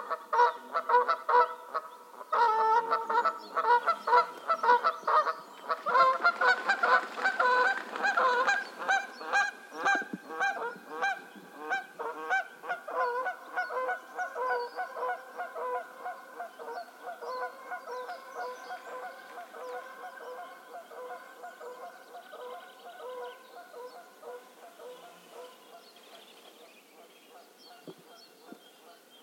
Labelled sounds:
Canada Goose (Branta canadensis)